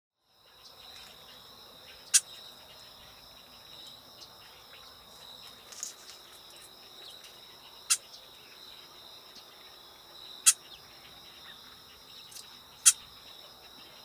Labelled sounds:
Marsh Wren (Cistothorus palustris)
- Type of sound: call
- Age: adult
- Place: Otay Lakes, San Diego Co., California, United States
- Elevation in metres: 140
- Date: 2020-07-12 06:08